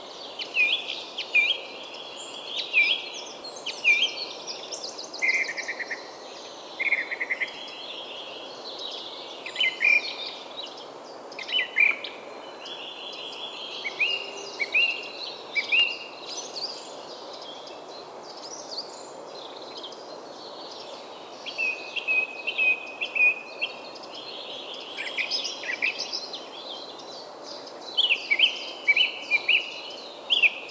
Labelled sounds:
Song Thrush (Turdus philomelos)
- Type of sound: song